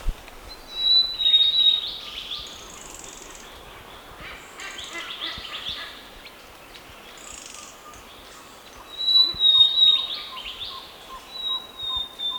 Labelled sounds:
Swynnerton's Robin (Swynnertonia swynnertoni)
- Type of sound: alarm call, song
- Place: Vikongwa camp and general area, Ndundulu, Udzungwa Mts, Tanzania
- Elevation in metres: 1480
- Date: 2018-11-04 10:42
- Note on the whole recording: Volume increase applied using Audacity. Three birds. Possible also a single phrase from a orange ground thrush?